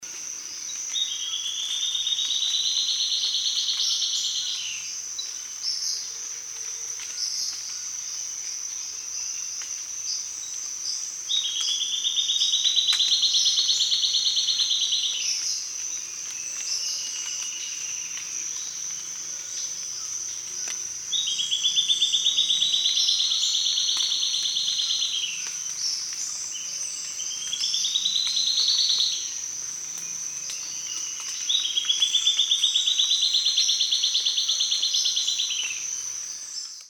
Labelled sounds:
Silvered Antbird (Sclateria naevia)
- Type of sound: song
- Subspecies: toddi
- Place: Serra dos Carajás. Rio Parauapebas, Brazil
- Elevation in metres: 170
- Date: 2002-02-02 06:28
- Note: Várzea forest. Male